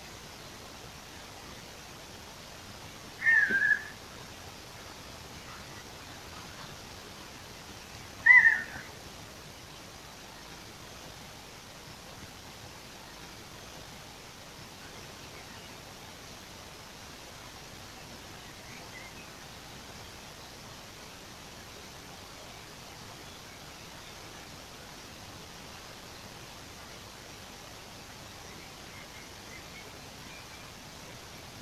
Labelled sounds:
Long-legged Buzzard (Buteo rufinus)
- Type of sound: flight call